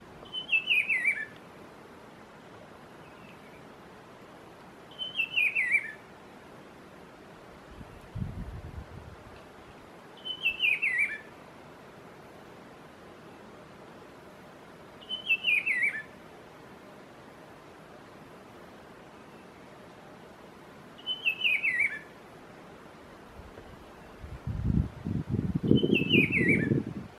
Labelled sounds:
Black-billed Peppershrike (Cyclarhis nigrirostris)
- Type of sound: song
- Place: Salado/San Francisco, Putumayo, Colombia
- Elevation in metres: 2400
- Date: 2015-06-14 04:00